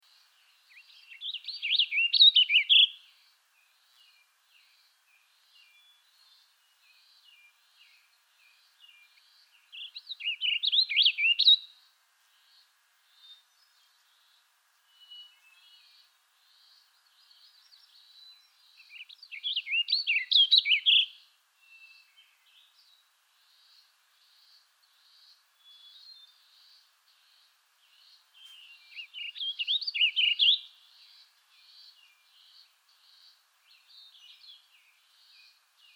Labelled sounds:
Warbling Vireo (Vireo gilvus)
- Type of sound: song
- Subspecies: brewsteri
- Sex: male
- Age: adult
- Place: Clark Peak area, Pinaleño Mountains, Graham County, Arizona, United States
- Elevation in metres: 2700
- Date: 2020-06-10 17:32
- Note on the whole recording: from medium height, 10-12 m up, in aspens or spruce in fairly heavy forest